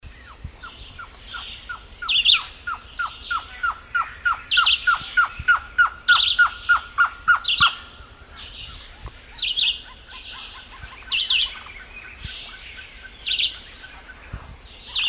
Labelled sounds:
Surucua Trogon (Trogon surrucura)
- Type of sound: song
- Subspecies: aurantius
- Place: Açude da Concórdia - Valença - RJ, Brazil
- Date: 2007-09-02 09:10